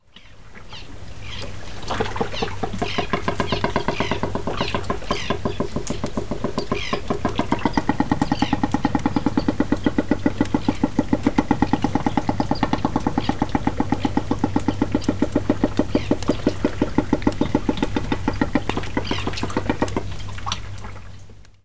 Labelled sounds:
Spotted Shag (Phalacrocorax punctatus)
- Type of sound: bill clapping
- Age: adult
- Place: Tawhitinui, Marlborough District, Marlborough, New Zealand
- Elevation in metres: 20
- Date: 2021-07-20 12:30
- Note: Passive recorder left for a few hours at a small Spotted Shag colony where birds just settling down, no eggs yet & most pairs still nest building - I think this is bill clapping, either from a single bird still trying to attract a mate or a pair not started nest-building yet